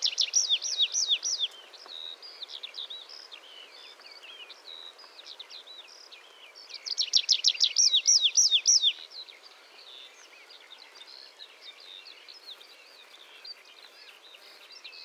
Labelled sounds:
Tree Pipit (Anthus trivialis)
- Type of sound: song